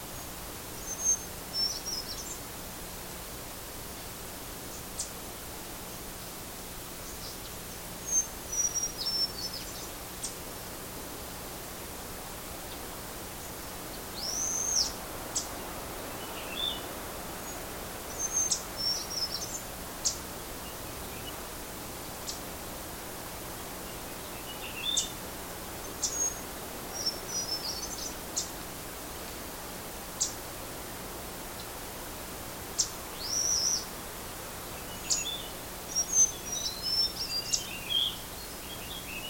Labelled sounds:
Russet-crowned Warbler (Myiothlypis coronata)
- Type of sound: song
- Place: Sonsón, Antioquia, Vereda San Francisco, Cerro de las Palomas, Páramo de Sonsón, Colombia
- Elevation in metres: 3000
- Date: 2010-01-07 07:00